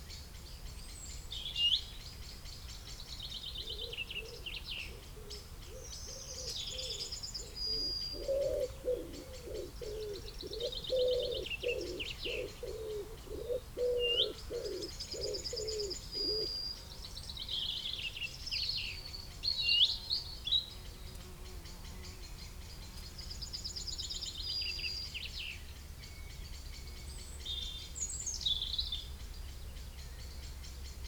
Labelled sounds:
Willow Warbler (Phylloscopus trochilus)
- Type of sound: call